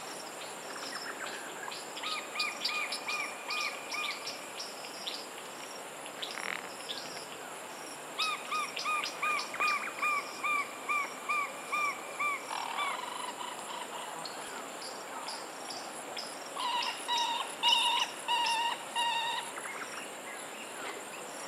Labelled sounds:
African Jacana (Actophilornis africanus)
- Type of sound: call
- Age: adult
- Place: Cheringoma, Sofala, Mozambique
- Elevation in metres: 50
- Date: 2019-12-15 16:30
- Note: Some calls from a jacana running and foraging on top of water lily leaves on a large pan in mid summer